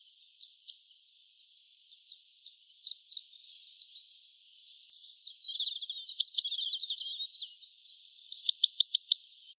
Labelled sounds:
Zitting Cisticola (Cisticola juncidis)
- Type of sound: alarm call, call
- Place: Guissény, Finistère, Bretagne, France
- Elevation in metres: 0
- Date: 2016-12-22 10:00